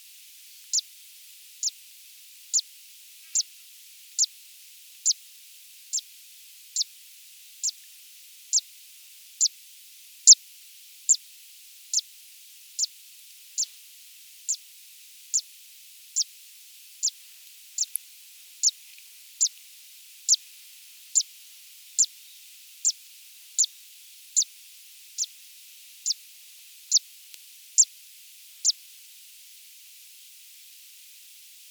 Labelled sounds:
Zitting Cisticola (Cisticola juncidis)
- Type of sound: song